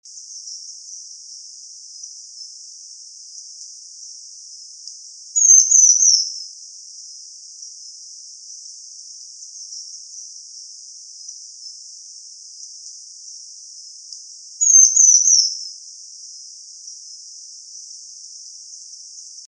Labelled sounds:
Pin-tailed Manakin (Ilicura militaris)
- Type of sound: song
- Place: Vale do Selke Pequeno, Pomerode, Santa Catarina, Brazil
- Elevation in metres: 150
- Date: 2009-09-06